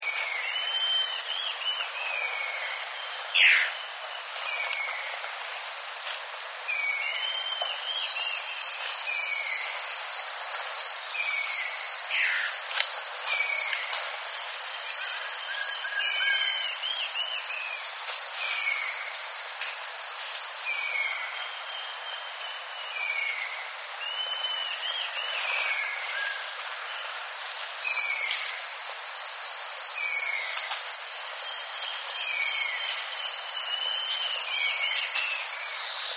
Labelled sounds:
Hairy-crested Antbird (Rhegmatorhina melanosticta)
- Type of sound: call, song
- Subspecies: purusiana
- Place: Serranía Pilón, Pilón Lajas Biosphere Reserve, Beni, Bolivia
- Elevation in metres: 350
- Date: 1997-06-09 10:08
- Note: Birds were not seen. At 875 m